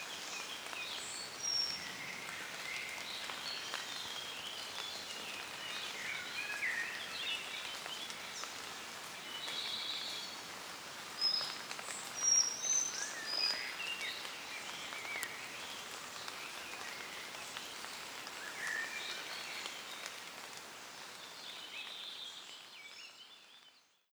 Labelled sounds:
Collared Flycatcher (Ficedula albicollis)
- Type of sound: song